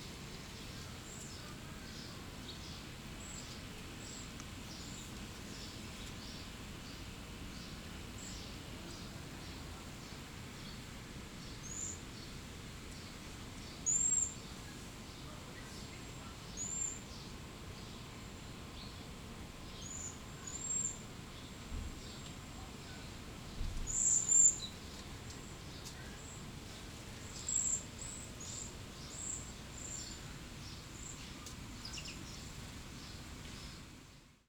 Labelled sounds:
Cedar Waxwing (Bombycilla cedrorum)
- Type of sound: call